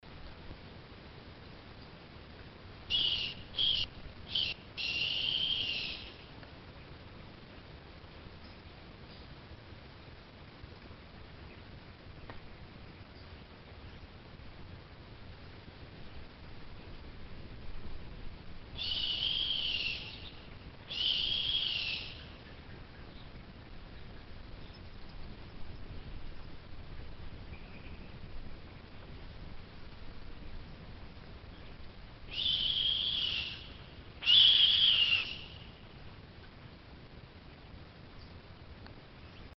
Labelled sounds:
Grey-backed Hawk (Pseudastur occidentalis)
- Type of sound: song
- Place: Guayas: Pigio Forest, Cerro Blanco, Ecuador
- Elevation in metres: 140
- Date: 2019-12-22 10:30